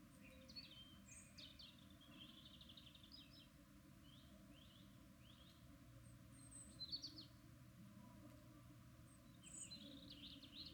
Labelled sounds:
Song Thrush (Turdus philomelos)